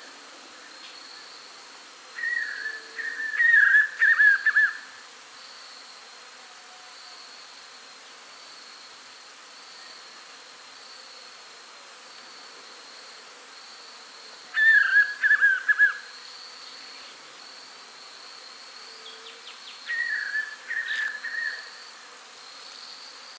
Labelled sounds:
Caatinga Puffbird (Nystalus maculatus)
- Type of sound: song